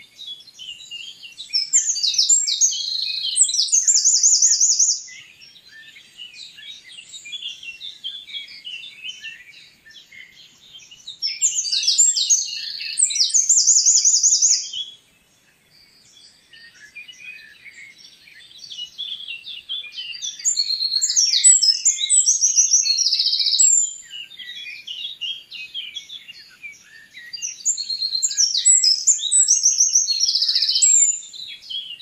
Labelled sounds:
Eurasian Wren (Troglodytes troglodytes)
- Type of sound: song